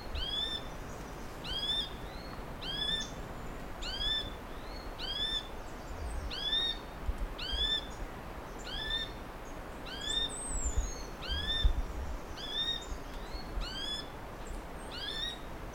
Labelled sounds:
Rufous Spinetail (Synallaxis unirufa)
- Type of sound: song